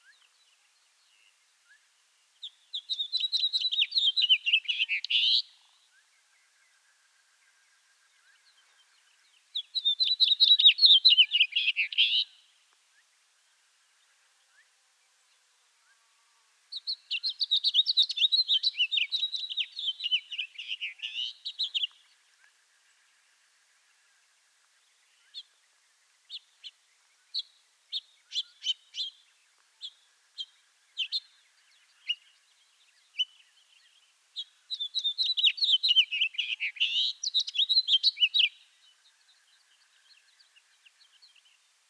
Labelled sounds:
House Finch (Haemorhous mexicanus)
- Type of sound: song